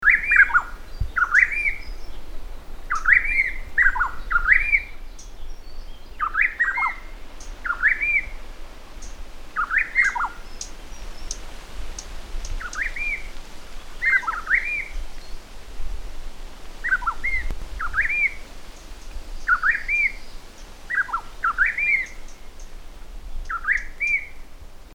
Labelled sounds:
Black-streaked Scimitar Babbler (Erythrogenys gravivox)
- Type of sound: song
- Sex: male
- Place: Hills west of Shuhe, near Lijiang, Yunnan, China
- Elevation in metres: 2750
- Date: 2012-06-09 10:10
- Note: Partly a duet. Response to playback of XC111187